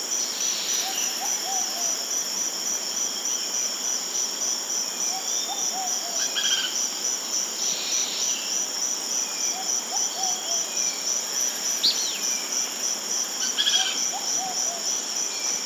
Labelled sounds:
Blackish Pewee (Contopus nigrescens)
- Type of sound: song